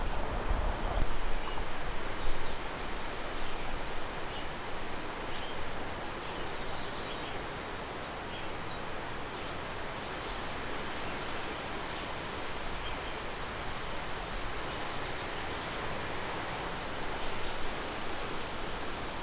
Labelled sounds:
American Redstart (Setophaga ruticilla)
- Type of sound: song